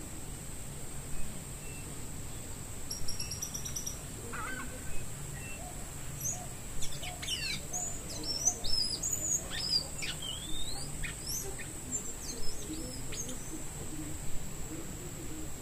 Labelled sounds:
Sayaca Tanager (Thraupis sayaca)
- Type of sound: song